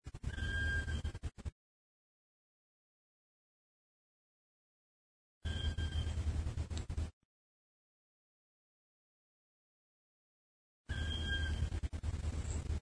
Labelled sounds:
Black Woodpecker (Dryocopus martius)
- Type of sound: call
- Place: Gmina Przemęt (near Charbielin), leszczyński, wielkopolskie, Poland
- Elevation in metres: 60
- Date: 2022-08-24 19:30